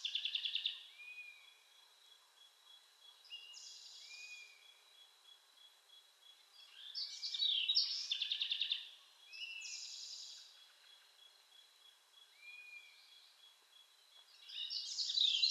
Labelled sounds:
House Wren (Troglodytes aedon)
- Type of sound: song